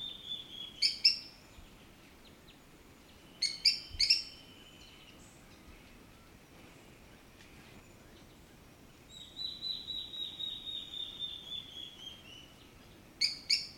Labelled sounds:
White-bellied Tody-Tyrant (Hemitriccus griseipectus)
- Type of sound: song